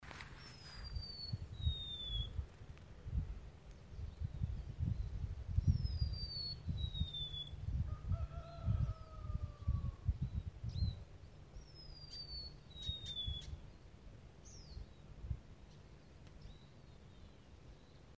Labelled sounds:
Buff-breasted Mountain Tanager (Dubusia taeniata)
- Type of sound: song
- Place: Chía, Cundinamarca, Arte y Conservación Preserve, Colombia
- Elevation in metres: 3000
- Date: 2018-04-27 15:30